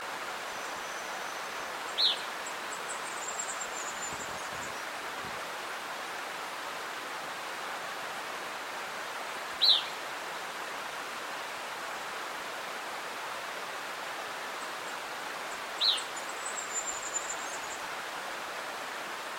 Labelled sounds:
Sierran Elaenia (Elaenia pallatangae)
- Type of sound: call
- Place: Santa Barbara, Sucumbios, Ecuador
- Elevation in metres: 2500
- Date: 2015-09-26 06:00